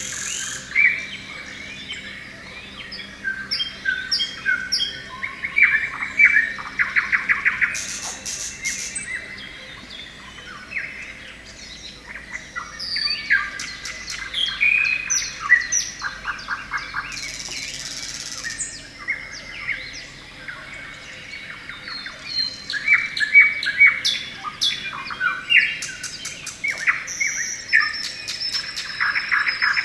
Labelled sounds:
Thrush Nightingale (Luscinia luscinia)
- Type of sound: song